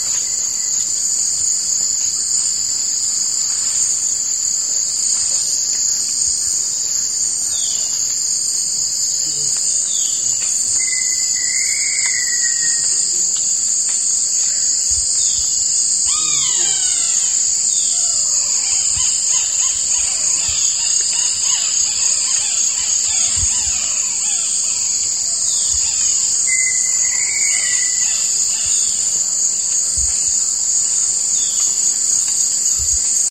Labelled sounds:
Slender-billed Kite (Helicolestes hamatus)
- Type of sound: call
- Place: Providencia Trail, Parque Nacional Yasuni, Orellana, Ecuador
- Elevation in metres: 250
- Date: 2007-02-17 09:15
- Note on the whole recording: Natural vocalizations from a pair of unseen birds, perhaps interacting with what sounds like a vocalizing Leucopternis melanops (also unseen). About 16 sec were removed from the middle of the cut